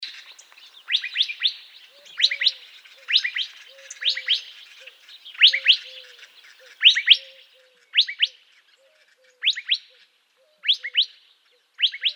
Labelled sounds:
Curve-billed Thrasher (Toxostoma curvirostre)
- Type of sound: call
- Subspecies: celsum
- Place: Rodeo, Hidalgo County, New Mexico, United States
- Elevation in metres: 1200
- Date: 2014-10-19 07:11
- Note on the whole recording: two birds, switching from one to the other at about 0:55, then the second came over to near the first about 1:10, and they became quiet; typical 3-note calls mostly, also some 1-note and a few 2-note formed by dropping the third note